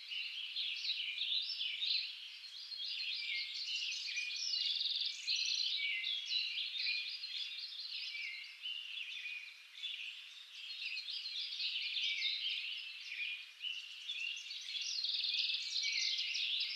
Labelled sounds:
Violet-green Swallow (Tachycineta thalassina)
- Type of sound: flight call